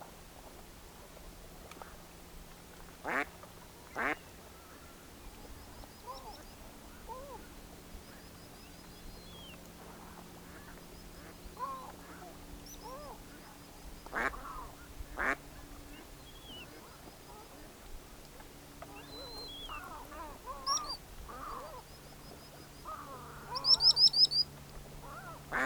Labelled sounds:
Mallard (Anas platyrhynchos)
- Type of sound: call